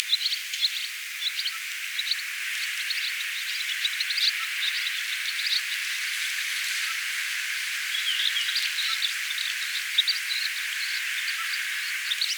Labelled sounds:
Barn Swallow (Hirundo rustica)
- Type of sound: call
- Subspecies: tytleri
- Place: Baikal Ringing Station, Tankhoy, Irkutsk, Russian Federation
- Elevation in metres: 440
- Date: 2018-05-28